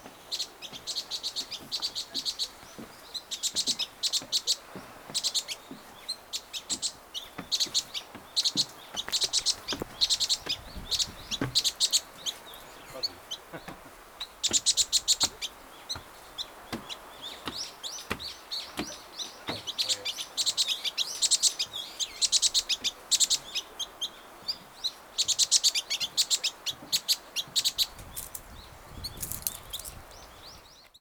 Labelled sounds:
Vinous-throated Parrotbill (Sinosuthora webbiana)
- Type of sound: alarm call, call
- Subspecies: webbiana
- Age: juvenile
- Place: Igidae Park, Busan, South Korea
- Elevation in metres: 100
- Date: 2018-05-05 09:30